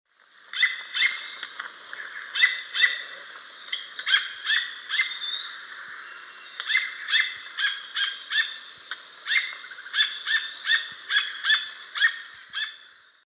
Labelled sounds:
Hauxwell's Thrush (Turdus hauxwelli)
- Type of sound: call
- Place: Sucumbíos: Imuyacocha (Lagartococha), Ecuador
- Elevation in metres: 190